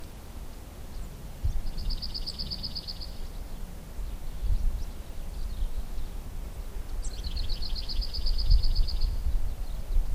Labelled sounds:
Cirl Bunting (Emberiza cirlus)
- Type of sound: song
- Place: Parentis-en-Born, Landes forest, Aquitaine, France
- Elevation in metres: 40
- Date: 2015-10-02 10:30
- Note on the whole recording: Song coming from young pine trees at forest edge with adjacent cultivated areas and agricultural machinery in the background. Probably two birds